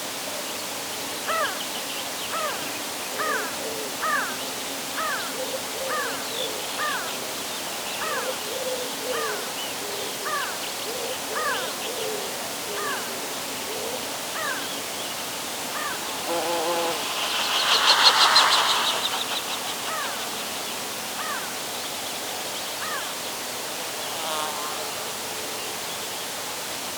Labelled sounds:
Pin-tailed Sandgrouse (Pterocles alchata)
- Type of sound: call, flight call
- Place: Tudela (near Ablitas), Navarra, Navarra, Spain
- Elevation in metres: 380
- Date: 2018-07-03 07:00